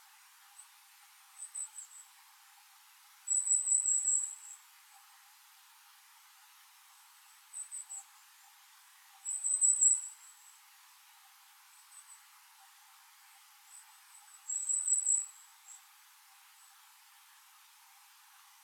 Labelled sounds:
Long-tailed Tit (Aegithalos caudatus)
- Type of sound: call